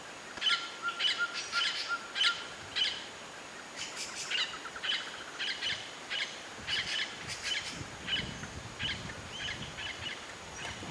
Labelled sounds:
Scaly-headed Parrot (Pionus maximiliani)
- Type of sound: flight call, song
- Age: adult
- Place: Santa Rita do Novo Destino, Goiás, Chácara Jayrson, Brazil
- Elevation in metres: 500
- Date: 2023-04-01 8:17
- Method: in the hand